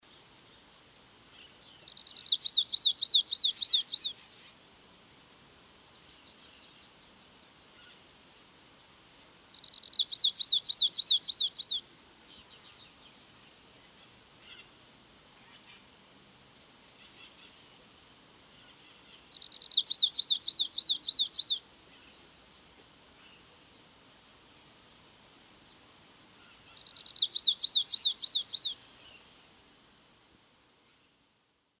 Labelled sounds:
Stripe-tailed Yellow Finch (Sicalis citrina)
- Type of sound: song
- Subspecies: citrina
- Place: Tiradentes. Serra de São José, Brazil
- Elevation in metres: 1050
- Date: 2001-03-16 07:28
- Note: Cerrado. Male on bush on crest of rocky hillside